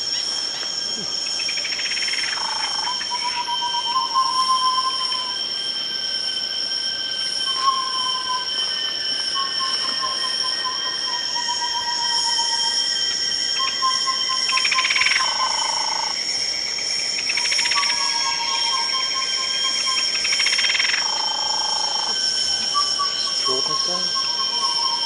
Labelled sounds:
Grey-hooded Babbler (Cyanoderma bicolor)